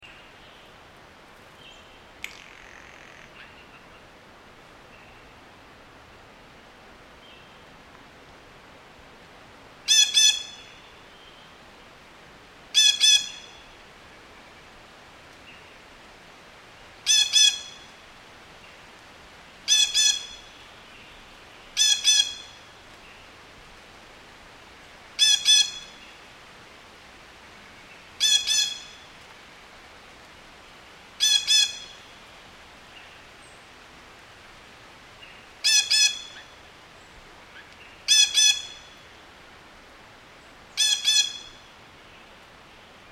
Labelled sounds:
Blue Jay (Cyanocitta cristata)
- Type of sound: call
- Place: Lower Moreland (near Huntingdon Valley), Montgomery, Pennsylvania, United States
- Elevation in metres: 40
- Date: 2010-05-27 08:30
- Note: rattle and jayjay